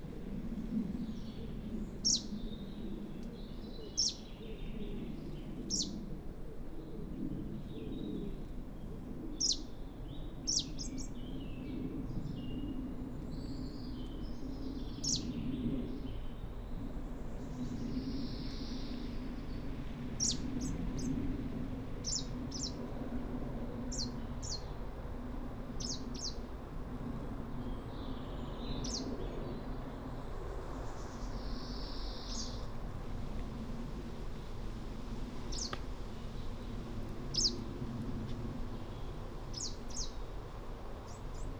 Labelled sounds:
Greenish Warbler (Phylloscopus trochiloides)